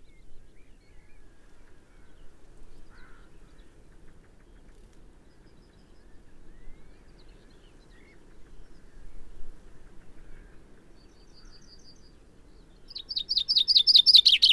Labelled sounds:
Common Chaffinch (Fringilla coelebs)
- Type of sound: song